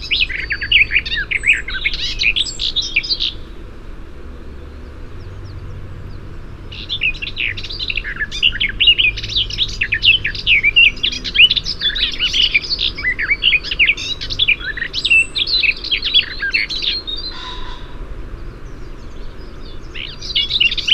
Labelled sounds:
Garden Warbler (Sylvia borin)
- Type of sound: song